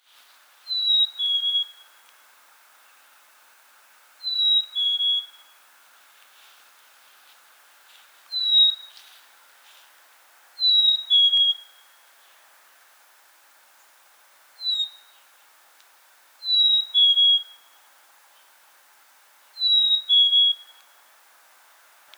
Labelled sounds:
Black-capped Chickadee (Poecile atricapillus)
- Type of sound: song
- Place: Lafayette, Boulder, Colorado, United States
- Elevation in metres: 1600
- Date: 2017-01-14 07:14
- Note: A Black-capped Chickadee singing near the intersection of Salina and South Fork, west edge of Greenlee Preserve. This is the same individual as in XC350304